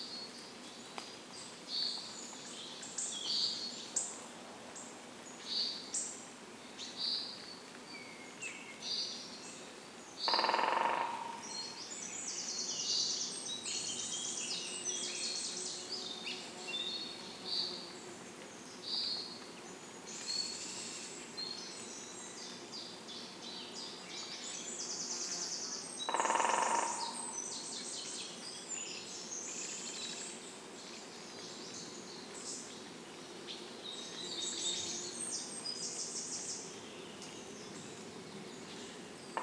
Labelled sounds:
Great Spotted Woodpecker (Dendrocopos major)
- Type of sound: drumming